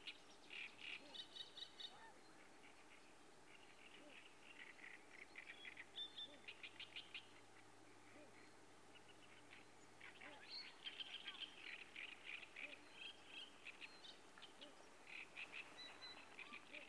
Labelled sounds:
Great Reed Warbler (Acrocephalus arundinaceus)
- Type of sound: song